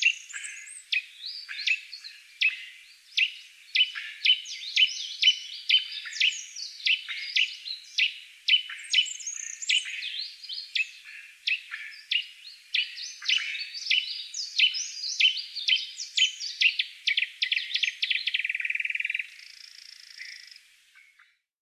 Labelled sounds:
Common Bush Tanager (Chlorospingus flavopectus)
- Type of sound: dawn song